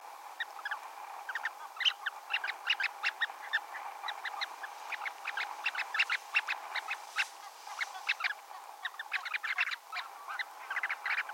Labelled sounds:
Red Phalarope (Phalaropus fulicarius)
- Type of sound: Mating calls, call, song
- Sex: female, male
- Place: Longyearbyen, Svalbard, Norway
- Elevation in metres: 20
- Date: 2018-06-06 05:00
- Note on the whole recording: Zoom F4, Telinga stereo MkII handle. Mating calls of a pair. Female uttering sharp Kreek-calls and male creates excited twittering sounds. Ab. +1 Celsius